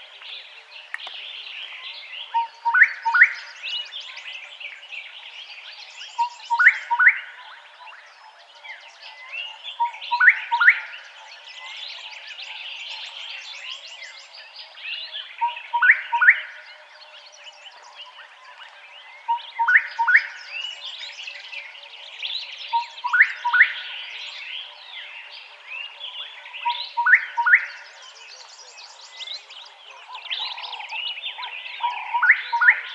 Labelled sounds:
Gorgeous Bushshrike (Telophorus viridis)
- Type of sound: song